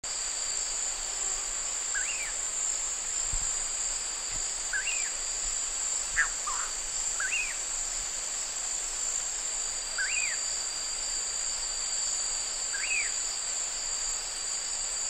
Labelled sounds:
Pauraque (Nyctidromus albicollis)
- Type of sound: call, song
- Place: Chacra of Olivio Diaz Idrogo, Las Juntas, Cajamarca, Peru
- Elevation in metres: 450
- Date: 1999-11-12 19:00
- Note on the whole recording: score for Pauraque like sound: also harsh two syllabled calls. (compare